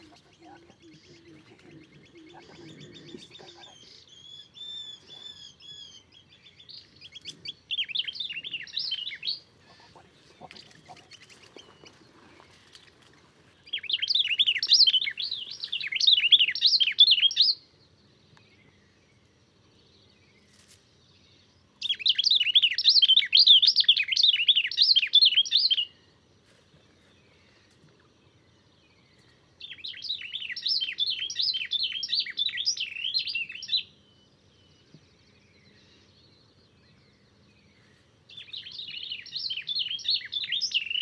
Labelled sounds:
Swamp Grass Babbler (Laticilla cinerascens)
- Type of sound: song
- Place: Dibru Saikhowa National Park, Assam, India
- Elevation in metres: 120
- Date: 2022-03-20 06:15